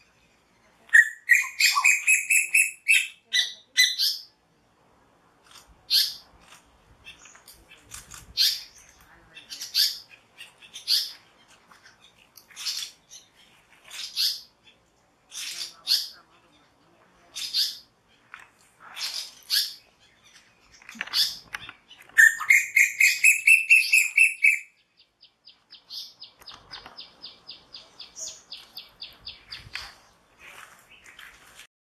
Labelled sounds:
Indian Paradise Flycatcher (Terpsiphone paradisi)
- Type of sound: alarm call